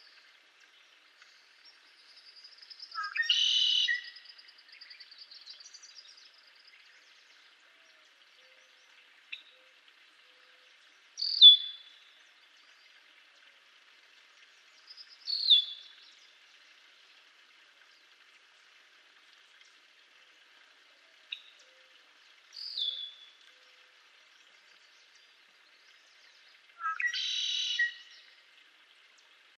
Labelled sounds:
Red-winged Blackbird (Agelaius phoeniceus)